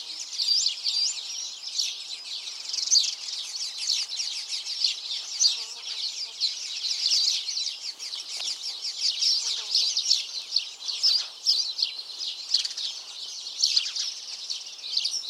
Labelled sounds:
Spanish Sparrow (Passer hispaniolensis)